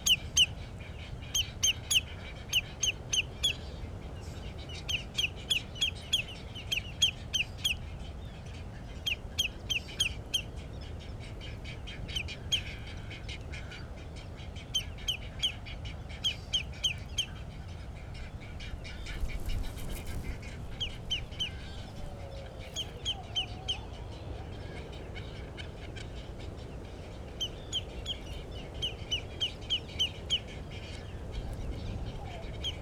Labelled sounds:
Lesser Yellowlegs (Tringa flavipes)
- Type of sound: alarm call